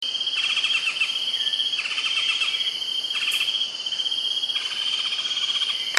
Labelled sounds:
Yellow-tufted Woodpecker (Melanerpes cruentatus)
- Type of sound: song
- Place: Porto Estrela, Mato Grosso, Brazil
- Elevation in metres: 280
- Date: 2016-11-17 16:30